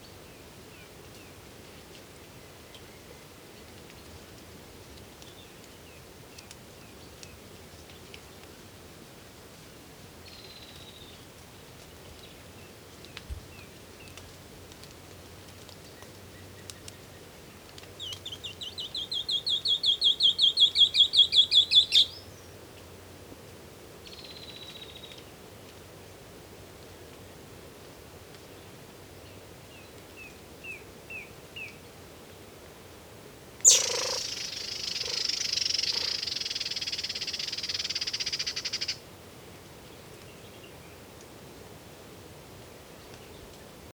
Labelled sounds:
Ceara Gnateater (Conopophaga cearae)
- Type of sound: song
- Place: Bonito, Bahia, Brazil
- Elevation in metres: 950
- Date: 2020-09-01 08:00